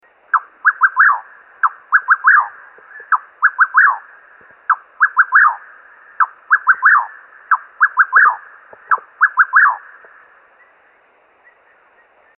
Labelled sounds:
Rufous Nightjar (Antrostomus rufus)
- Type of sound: song
- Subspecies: rufus
- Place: Junglaven Lodge, Amazonas, Venezuela
- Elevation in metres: 120
- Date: 2009-03-09